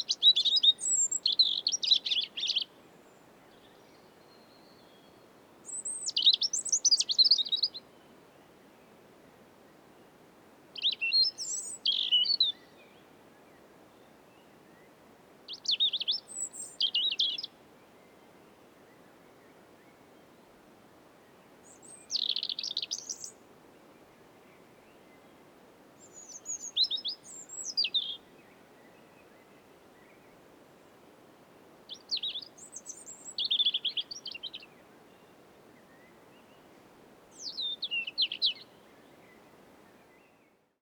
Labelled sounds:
European Robin (Erithacus rubecula)
- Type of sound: song